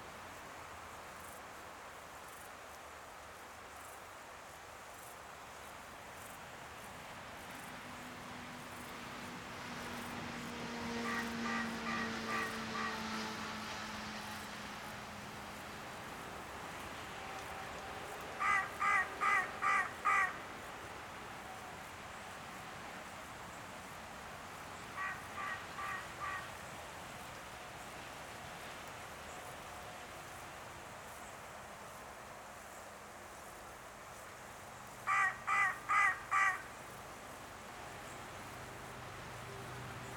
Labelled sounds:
Carrion Crow (Corvus corone)
- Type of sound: call